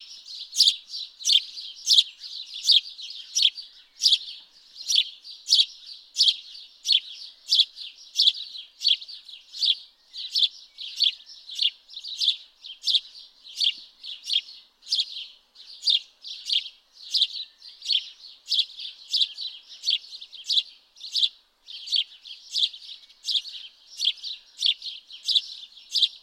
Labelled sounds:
House Sparrow (Passer domesticus)
- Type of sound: song
- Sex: male
- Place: Laloubère, Hautes-Pyrénées, Occitanie, France
- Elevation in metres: 340
- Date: 2019-05-27 06:30